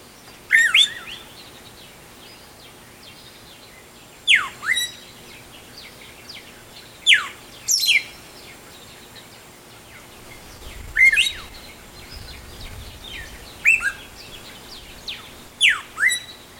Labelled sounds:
Pearly-eyed Thrasher (Margarops fuscatus)
- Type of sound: song